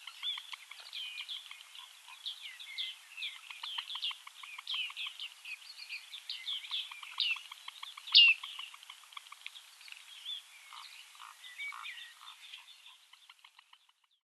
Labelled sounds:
Bearded Reedling (Panurus biarmicus)
- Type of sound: call